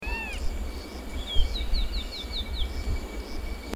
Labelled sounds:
Masked Gnatcatcher (Polioptila dumicola)
- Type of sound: song
- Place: Três Lagoas, Mato Grosso do Sul, Brazil
- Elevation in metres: 320
- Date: 2011-09-12 07:00
- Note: FNJV 29579 - Casa da Floresta